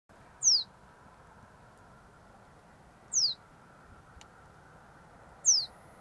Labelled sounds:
Common Reed Bunting (Emberiza schoeniclus)
- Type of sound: call
- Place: Oder-Spree (near Storkow (Mark)), Brandenburg, Germany
- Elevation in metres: 40
- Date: 2018-10-18 08:23